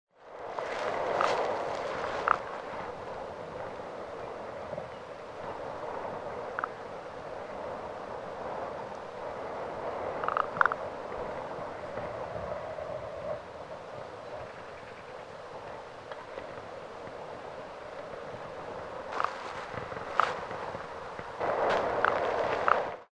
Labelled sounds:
Rock Ptarmigan (Lagopus muta)
- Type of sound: call
- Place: Coffee Dome, Kougarok Road, Nome Census Area, Alaska, United States
- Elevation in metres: 170
- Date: 2016-05-31 13:00
- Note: Soft calls when approaching a single bird (still in winter plumage)